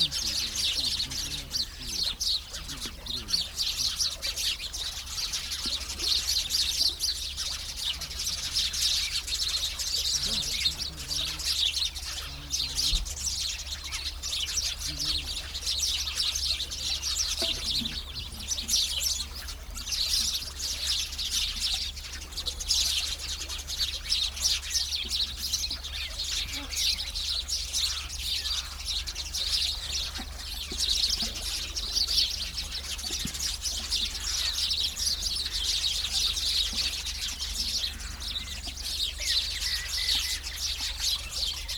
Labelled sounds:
House Sparrow (Passer domesticus)
- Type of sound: call